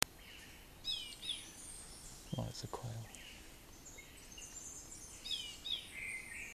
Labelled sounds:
Orange-bellied Euphonia (Euphonia xanthogaster)
- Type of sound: call
- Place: Urpuma, Sandillani, PNN Cotapata, La Paz, Bolivia
- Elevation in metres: 1950
- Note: Former mystery 1168